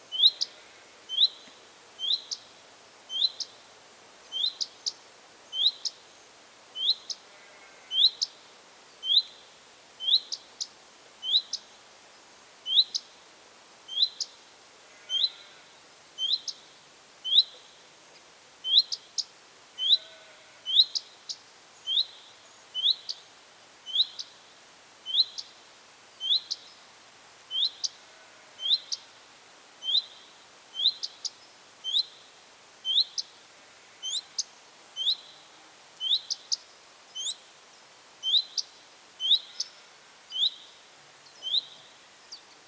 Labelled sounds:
Common Redstart (Phoenicurus phoenicurus)
- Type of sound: call
- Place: De Zoom - Kalmthoutse Heide (near Kalmthout), Antwerpen, Vlaanderen, Belgium
- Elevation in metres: 30
- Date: 2019-07-13 00:00